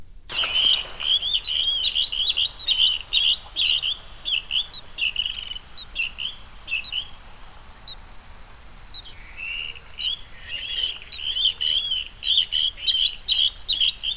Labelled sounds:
Plumbeous Rail (Pardirallus sanguinolentus)
- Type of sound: song
- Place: Aparados da Serra, Rio Grande do Sul, Brazil
- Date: 2005-08-04 17:00
- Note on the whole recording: ID certainty 100%. (Archiv. tape 380 side A track 29 seq. A)